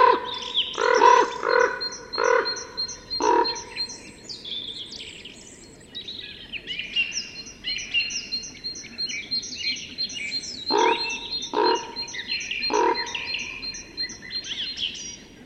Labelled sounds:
Northern Raven (Corvus corax)